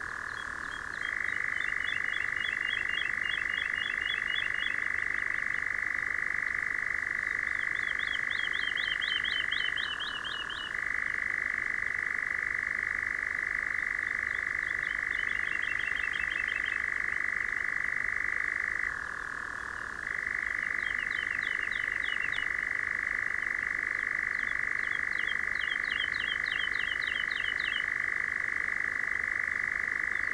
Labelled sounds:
European Nightjar (Caprimulgus europaeus)
- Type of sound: song